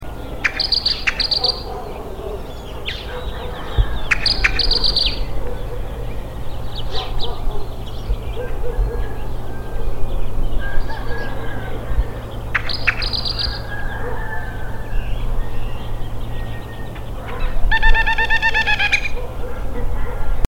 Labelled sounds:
Great-tailed Grackle (Quiscalus mexicanus)
- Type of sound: drumming, song
- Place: Los gonzales, San Miguel Allende mexico, Mexico
- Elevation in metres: 2000
- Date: 2013-03-24 07:00
- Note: An adult male. Rooster in back ground